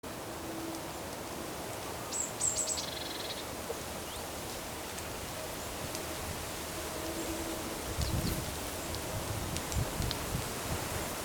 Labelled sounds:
Eurasian Blue Tit (Cyanistes caeruleus)
- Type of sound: call
- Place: Kharabalinskiy rayon, Astrakhanskaya oblast', Russian Federation
- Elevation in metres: -20
- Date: 2016-10-15 08:00